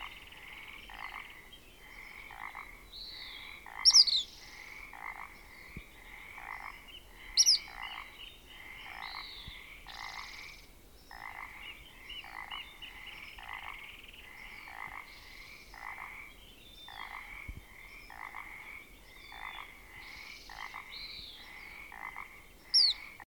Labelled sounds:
Black Phoebe (Sayornis nigricans)
- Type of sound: call